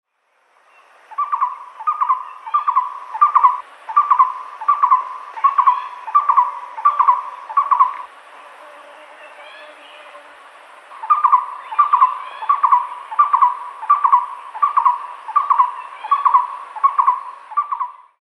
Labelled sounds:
Moustached Barbet (Psilopogon incognitus)
- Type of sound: song
- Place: Kaeng Krachan, Thailand
- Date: 2002-02-22